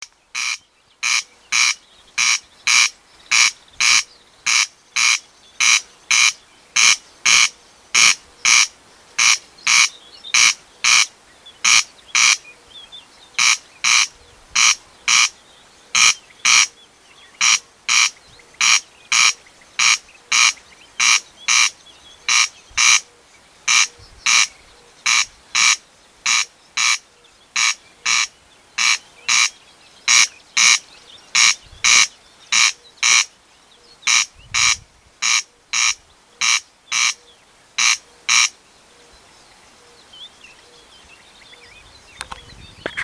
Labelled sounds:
Corn Crake (Crex crex)
- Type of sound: song
- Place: Ig, Ljubljansko barje, Ljubljana, Slovenia
- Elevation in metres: 280
- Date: 2020-05-24 11:00